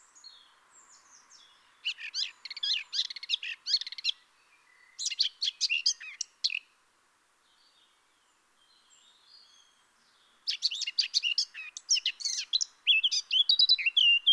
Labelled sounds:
Eurasian Blackcap (Sylvia atricapilla)
- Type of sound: song